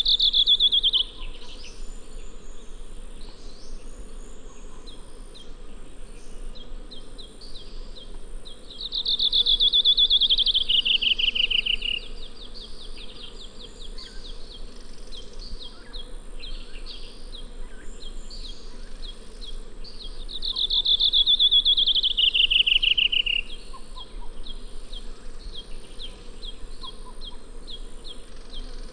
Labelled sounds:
Stripe-throated Jery (Neomixis striatigula)
- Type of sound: song